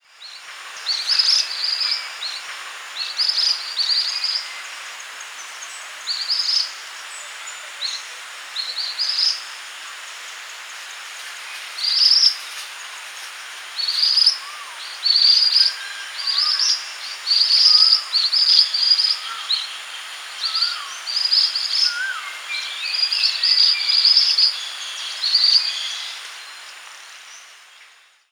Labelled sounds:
Ashy Minivet (Pericrocotus divaricatus)
- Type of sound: call
- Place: Bluewater, Baggao, Cagayan, Cagayan Valley, Philippines
- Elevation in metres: 190
- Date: 2024-03-24 08:42